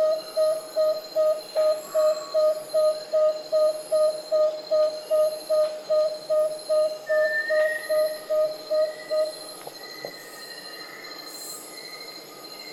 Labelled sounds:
Tawny-bellied Screech Owl (Megascops watsonii)
- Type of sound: song